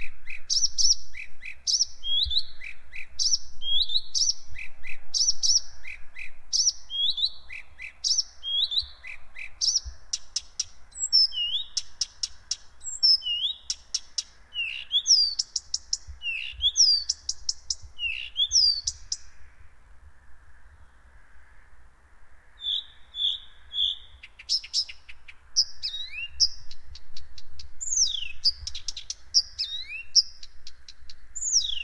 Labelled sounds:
Blyth's Reed Warbler (Acrocephalus dumetorum)